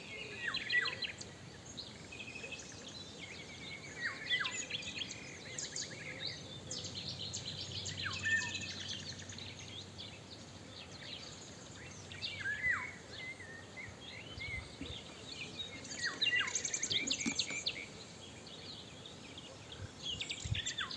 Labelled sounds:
Eurasian Golden Oriole (Oriolus oriolus)
- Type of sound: song